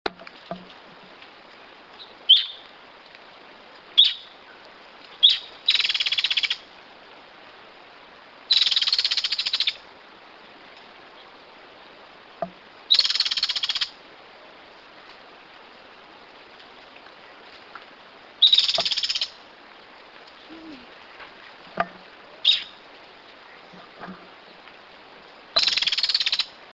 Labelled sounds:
Ferruginous Antbird (Drymophila ferruginea)
- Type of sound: alarm call
- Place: Alto Warnow, Parque Nacional da Serra do Itajaí, Indaial, Santa Catarina, Brazil
- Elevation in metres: 500
- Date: 2007-07-14